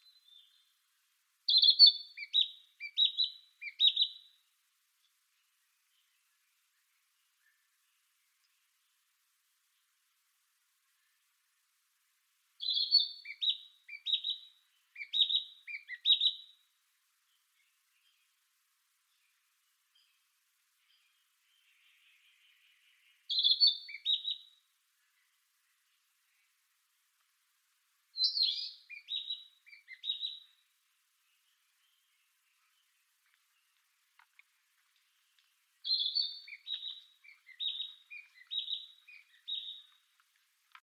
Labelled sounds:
Narcissus Flycatcher (Ficedula narcissina)
- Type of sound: song